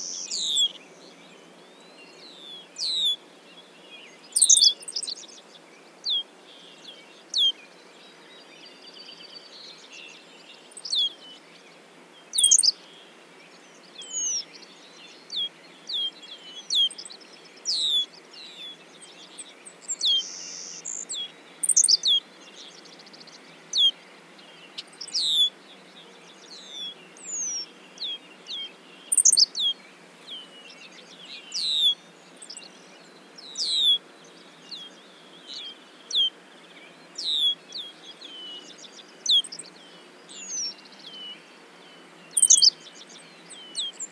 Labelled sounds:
Henslow's Sparrow (Centronyx henslowii)
- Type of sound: song